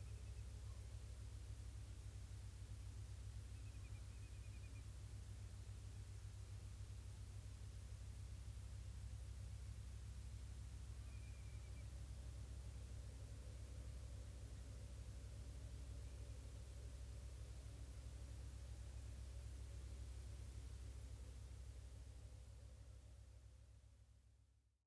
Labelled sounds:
Eurasian Whimbrel (Numenius phaeopus)
- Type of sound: nocturnal flight call